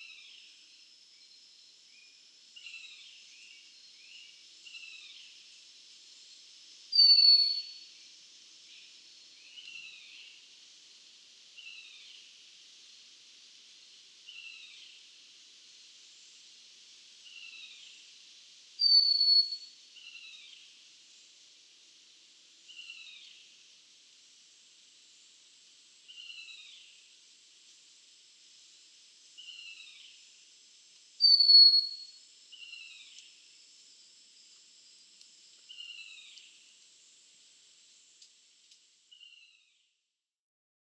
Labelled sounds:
Southern Nightingale-Wren (Microcerculus marginatus)
- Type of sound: song